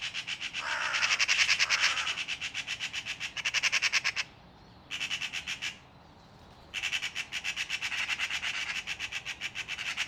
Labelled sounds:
Eurasian Magpie (Pica pica)